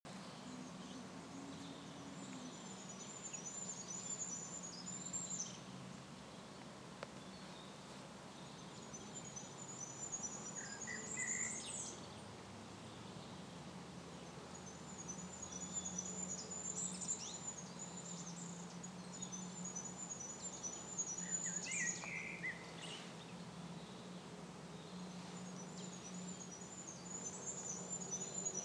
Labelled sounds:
Goldcrest (Regulus regulus)
- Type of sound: song
- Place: Königstuhl Heidelberg, Germany
- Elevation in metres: 450
- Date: 2017-06-15 15:57
- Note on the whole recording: Three